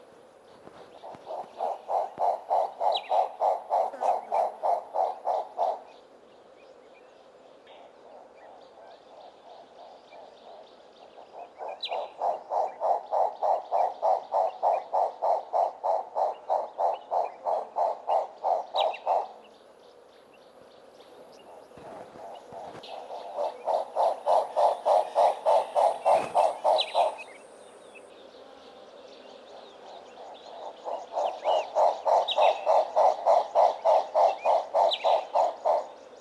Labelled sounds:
Knysna Turaco (Tauraco corythaix)
- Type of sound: song
- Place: Ndlambe Local Municipality (near Seafield), Western District, Eastern Cape, South Africa
- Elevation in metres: 70
- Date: 2021-02-19 08:00